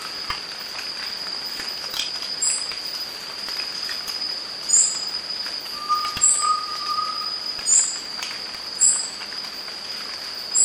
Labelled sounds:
Flame-crested Tanager (Loriotus cristatus)
- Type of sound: call